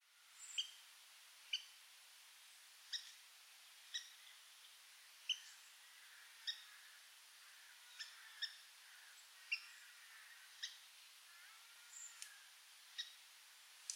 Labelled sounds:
Water Rail (Rallus aquaticus)
- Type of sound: call
- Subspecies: aquaticus
- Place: Marais de l'Etournel, Pougny, Ain, France
- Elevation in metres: 340
- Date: 2015-01-03 10:30